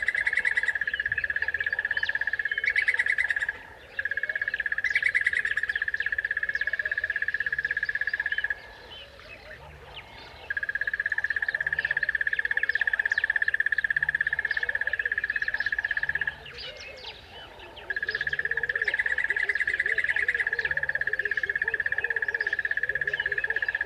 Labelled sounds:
Crested Barbet (Trachyphonus vaillantii)
- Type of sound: song